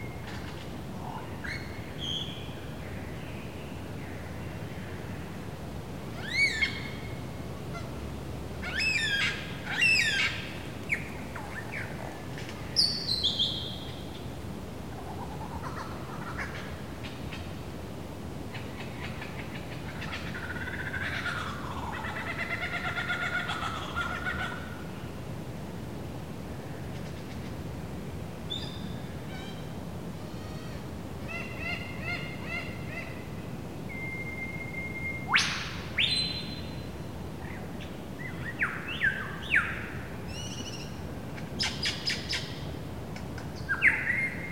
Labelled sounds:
Superb Lyrebird (Menura novaehollandiae)
- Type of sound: song